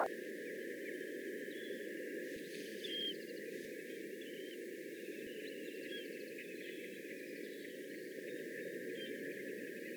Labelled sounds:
Dunlin (Calidris alpina)
- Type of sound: call, flight call
- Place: Harelbeke, West Flanders, Flanders, Belgium
- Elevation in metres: 20
- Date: 2015-03-13 07:26